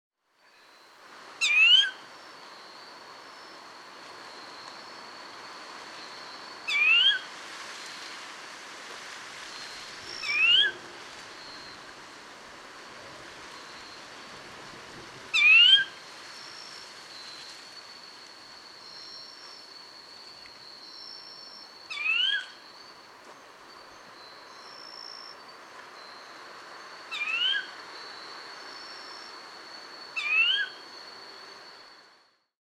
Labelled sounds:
Clay-colored Thrush (Turdus grayi)